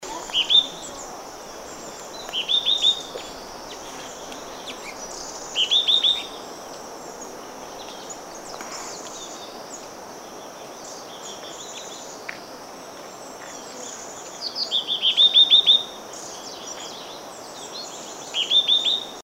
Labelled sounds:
Yellow-cheeked Tit (Machlolophus spilonotus)
- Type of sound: call
- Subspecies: spilonotus
- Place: Zhemgang, Bhutan
- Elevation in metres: 1900
- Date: 2012-11-11 10:30